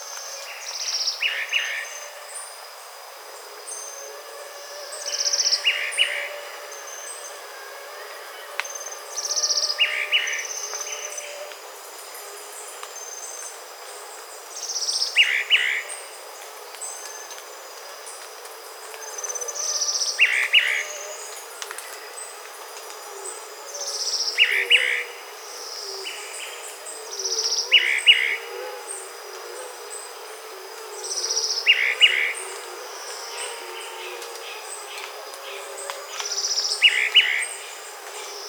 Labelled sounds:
Jamaican Vireo (Vireo modestus)
- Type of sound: song
- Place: Windsor Research Station, Trelawny Parish, Jamaica
- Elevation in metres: 160
- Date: 2014-02-04 09:25
- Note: Unseen bird singing from the canopy along the Troy trail. Second bird counter-singing. Sennheiser ME66/K6 and Sony PCM-M10